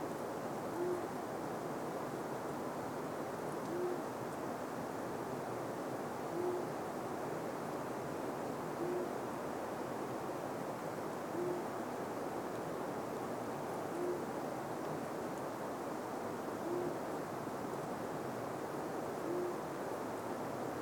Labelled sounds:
Long-eared Owl (Asio otus)
- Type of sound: song